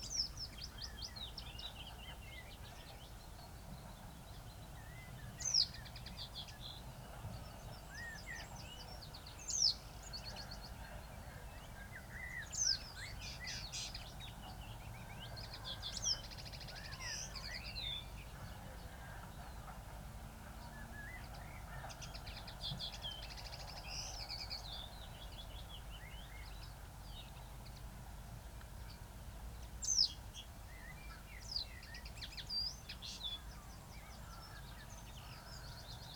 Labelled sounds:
Western Yellow Wagtail (Motacilla flava)